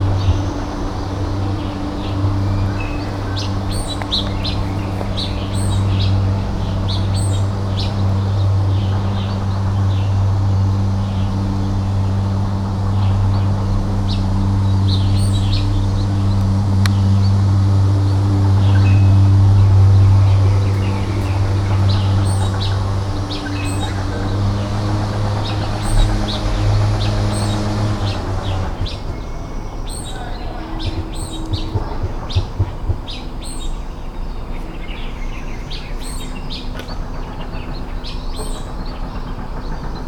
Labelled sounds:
Black Bulbul (Hypsipetes leucocephalus)
- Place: Neicuo [New Taipei City Bus], New Taipei City, Taiwan
- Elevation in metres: 50
- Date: 2023-03-10 08:33